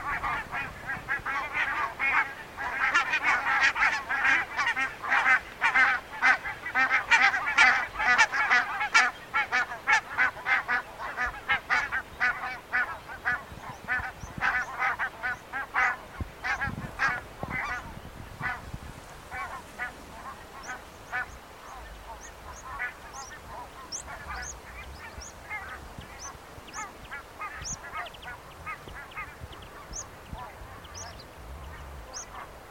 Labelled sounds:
Barnacle Goose (Branta leucopsis)
- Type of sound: flight call
- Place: Gedser, Kroghage, Denmark
- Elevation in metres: 3
- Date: 2017-11-04 09:29
- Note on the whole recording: Call of birds (flock) - wintering in the area. Filtering option 'high pass' used in Audacity. In addition, a volume increase applied